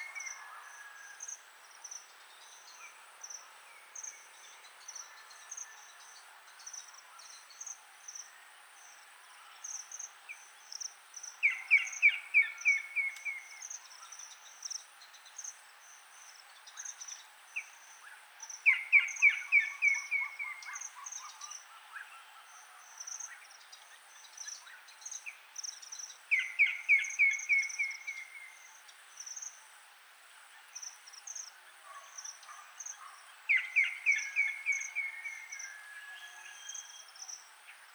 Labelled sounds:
Blue-breasted Kingfisher (Halcyon malimbica)
- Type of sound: song